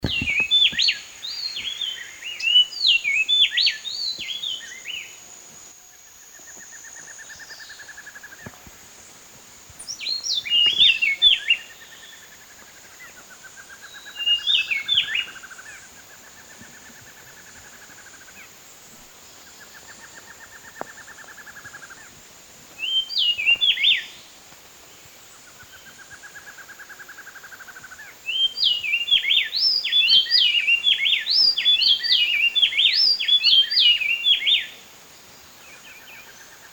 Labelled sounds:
Spot-breasted Wren (Pheugopedius maculipectus)
- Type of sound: duet, song
- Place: Rio Bravo Research Area, Orange Walk Dist., Belize
- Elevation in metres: 100
- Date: 1994-02-24
- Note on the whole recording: Natural song, including pair synchopated duet